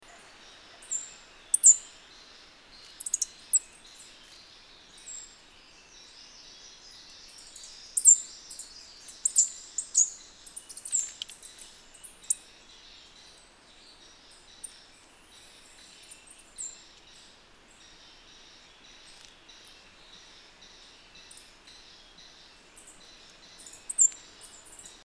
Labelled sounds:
Black-cheeked Warbler (Basileuterus melanogenys)
- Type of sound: call
- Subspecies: melanogenys
- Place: Parque Nacional Tapanti, La Esperanza entrance, Cartago, Costa Rica
- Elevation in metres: 2600
- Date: 2011-02-09 09:00
- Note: natural vocalization; calls from one of a small group